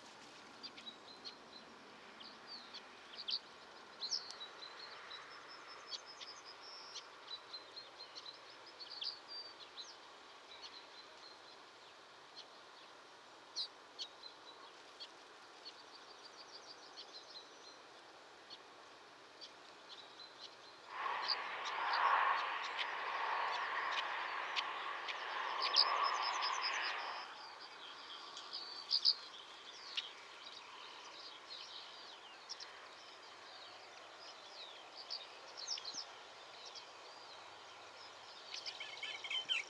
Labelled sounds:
Booted Warbler (Iduna caligata)
- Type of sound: call